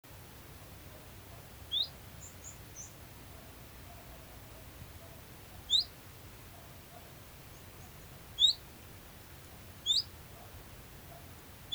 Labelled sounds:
Common Chiffchaff (Phylloscopus collybita)
- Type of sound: call
- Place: Almofala, Figueira de Castelo Rodrigo, Guarda, Portugal
- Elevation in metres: 600
- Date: 2019-01-26 08:30